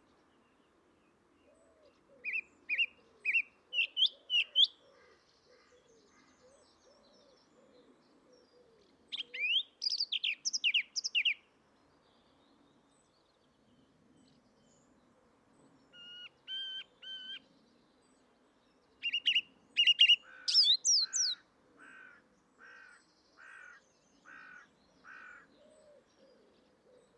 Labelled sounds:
Song Thrush (Turdus philomelos)